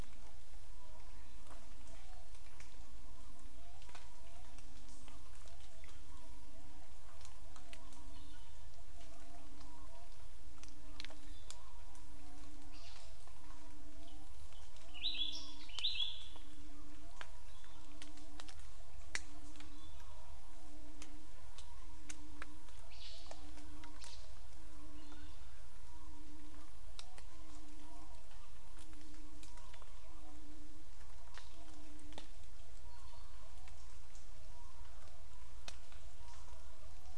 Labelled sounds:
Chestnut-backed Buttonquail (Turnix castanotus)
- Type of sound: call
- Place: NBF08, Kakadu, West Arnhem Shire, Northern Territory, Australia
- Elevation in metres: 40
- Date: 2018-04-20 06:50
- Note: Very low pitched notes starting at 0:05 but best at 0:16 with persistent ongoing notes